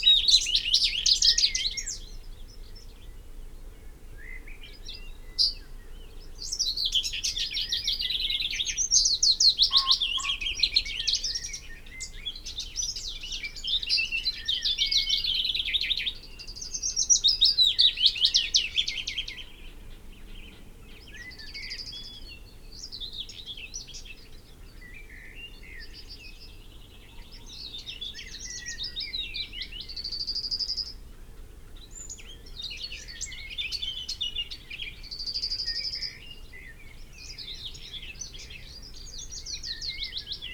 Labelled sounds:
Willow Warbler (Phylloscopus trochilus)
- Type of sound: song